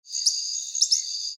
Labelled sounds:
Long-tailed Hermit (Phaethornis superciliosus)
- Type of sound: call
- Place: Brownsberg, Brokopondo, Suriname
- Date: 2014-03-17 10:00